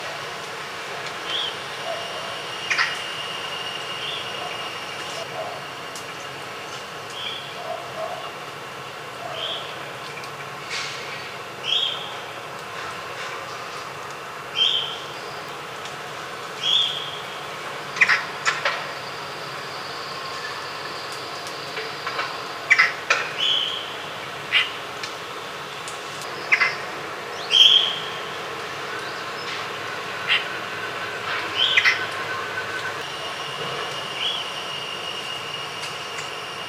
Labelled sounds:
Cockatiel (Nymphicus hollandicus)
- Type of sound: call, flight call
- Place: Montpellier, Hérault, Occitanie, France
- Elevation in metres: 40
- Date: 2022-10-07 09:44